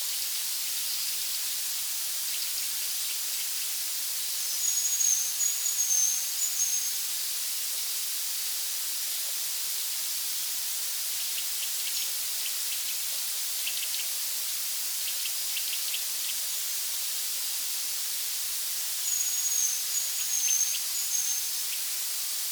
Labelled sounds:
Hazel Grouse (Tetrastes bonasia)
- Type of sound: song